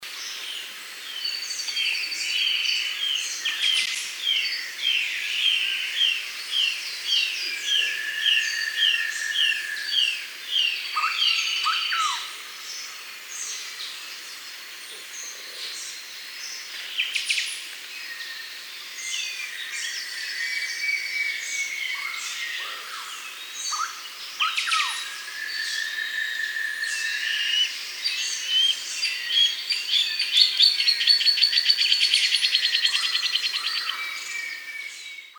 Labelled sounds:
Crescent-chested Puffbird (Malacoptila striata)
- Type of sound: song, songs a and b
- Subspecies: striata
- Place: Parque Estadual Intervales. Barra Grande, Brazil
- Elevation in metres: 800
- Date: 2003-10-30 7:28